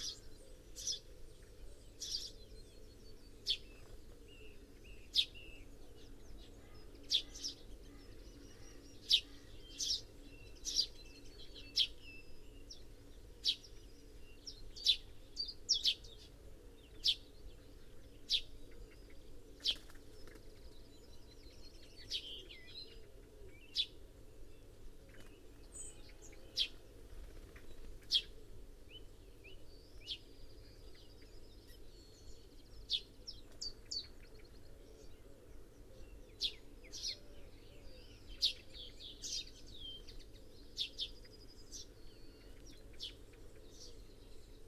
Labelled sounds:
Eurasian Tree Sparrow (Passer montanus)
- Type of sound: call